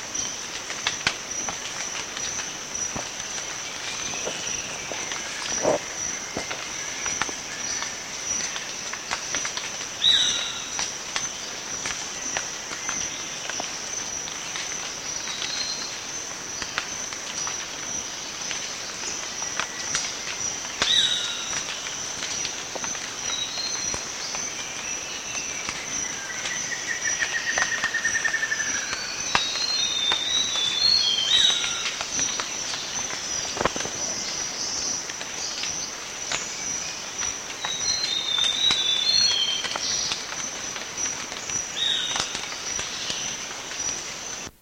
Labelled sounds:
Blue-headed Pitta (Hydrornis baudii)
- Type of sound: call
- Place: Sabah; Danum Valley, Malaysia
- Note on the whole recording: Previously published on AVoCet as AV5450. Certainty: 100%. ID determined by: not specifically indicated; recordist normally sees birds recorded and indicates if any question; matches XC cuts. GPS: rough estimate from Google Earth. Recorded September 1990